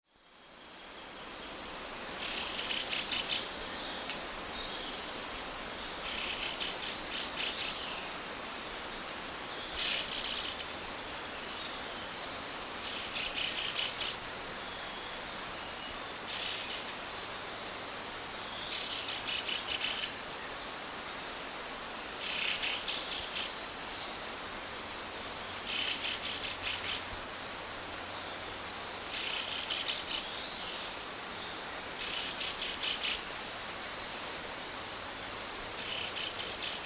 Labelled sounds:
Eyebrowed Jungle Flycatcher (Vauriella gularis)
- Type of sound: alarm call
- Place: Mount Kinabalu, Sabah, Borneo, Malaysia
- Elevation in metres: 1700